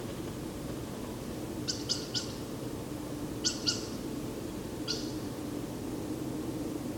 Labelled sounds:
Common Starling (Sturnus vulgaris)
- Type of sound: alarm call, call, flight call, nocturnal flight call
- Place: Great Britain (near Scopwick), Lincolnshire, England, United Kingdom
- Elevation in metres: 20
- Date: 2021-03-16 02:03
- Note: Recorder runs all night in garden in rural Lincolnshire. Presumably a bird disturbed from roost, but not a species recorded at night here before